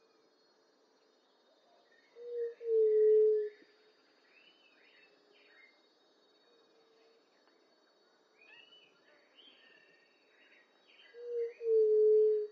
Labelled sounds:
White-tipped Dove (Leptotila verreauxi)
- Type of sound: song